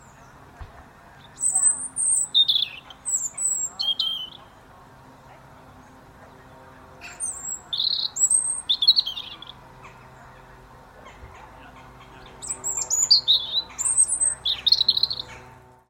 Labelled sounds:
European Robin (Erithacus rubecula)
- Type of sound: song
- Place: Genneper Parken, Eindhoven, Noord-Brabant, Netherlands
- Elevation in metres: 20
- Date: 2020-09-10 09:41
- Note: The sex of the bird was not indicated, because the females of this species also sing